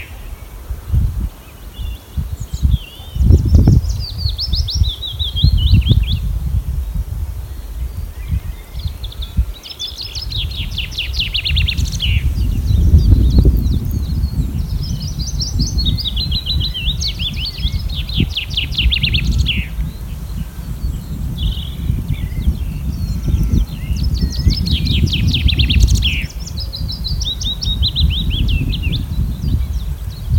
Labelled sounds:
Willow Warbler (Phylloscopus trochilus)
- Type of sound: song
- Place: Culloden Battlefield, Highland Council, Scotland, United Kingdom
- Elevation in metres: 150
- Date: 2020-04-16 15:00